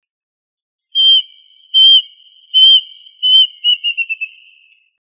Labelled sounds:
Plaintive Cuckoo (Cacomantis merulinus)
- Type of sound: song
- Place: Phnom Penh, Cambodia
- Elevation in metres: 10
- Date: 2018-04-06 08:00